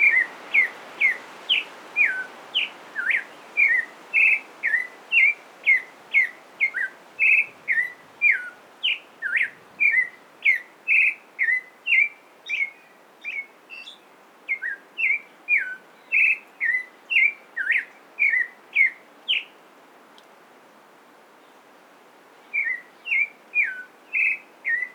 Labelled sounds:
Clay-colored Thrush (Turdus grayi)
- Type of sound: song